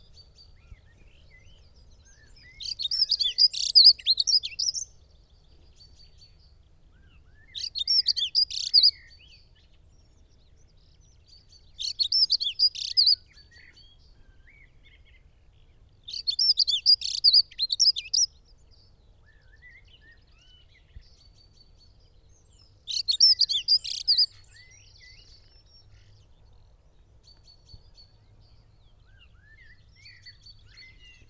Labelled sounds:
Dunnock (Prunella modularis)
- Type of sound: song
- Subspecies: occidentalis
- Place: Ryedale District (near East Lutton), North Yorkshire, England, United Kingdom
- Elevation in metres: 90
- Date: 2022-03-27 09:14